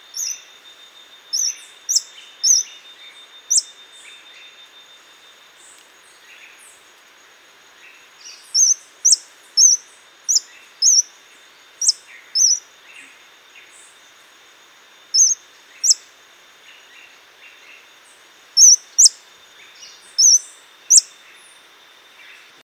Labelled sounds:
Scale-throated Hermit (Phaethornis eurynome)
- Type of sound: song